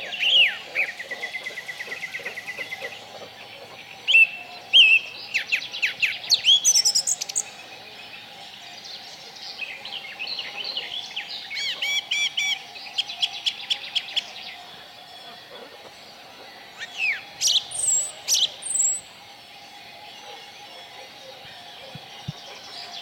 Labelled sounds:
Song Thrush (Turdus philomelos)
- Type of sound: song